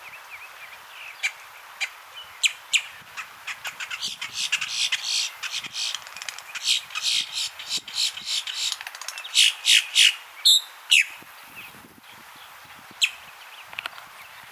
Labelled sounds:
Boat-tailed Grackle (Quiscalus major)
- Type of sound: call